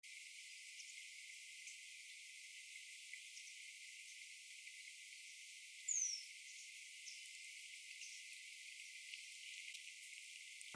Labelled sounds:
White-crowned Penduline Tit (Remiz coronatus)
- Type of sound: call
- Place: Tashkent, Tashkent Province, Uzbekistan
- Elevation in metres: 440
- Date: 2014-05-05 04:00